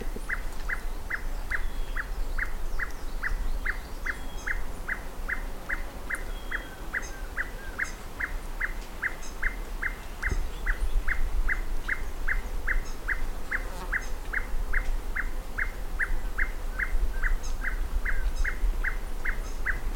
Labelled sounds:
Blackish Tapaculo (Scytalopus latrans)
- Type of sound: call
- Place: Santa Rosa de Cabal, Risaralda, Colombia
- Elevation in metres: 2100
- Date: 2016-02-01 10:00